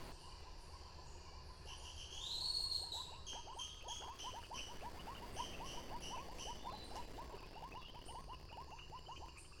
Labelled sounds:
Scale-crested Pygmy Tyrant (Lophotriccus pileatus)
- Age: adult
- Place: Asociación Ambiental Finca Cántaros, Costa Rica
- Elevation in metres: 1200
- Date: 2022-04-29 09:30